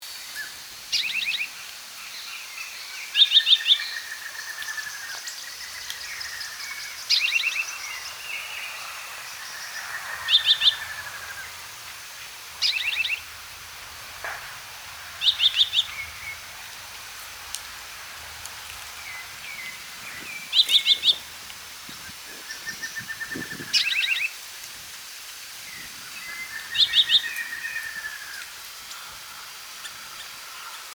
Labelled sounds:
Orange-bellied Euphonia (Euphonia xanthogaster)
- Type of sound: song
- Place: Reserva Ecológica de Guapi Açu (REGUA), RJ, Brazil
- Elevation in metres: 30
- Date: 2017-10-12 11:30